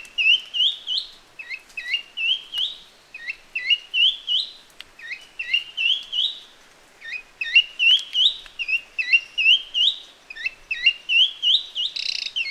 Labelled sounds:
Grey-throated Leaftosser (Sclerurus albigularis)
- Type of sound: song